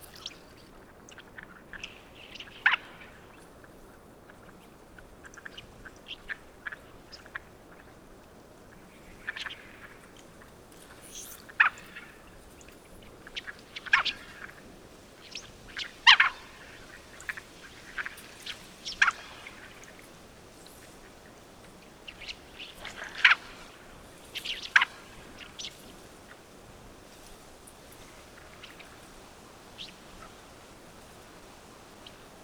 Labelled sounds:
Mandarin Duck (Aix galericulata)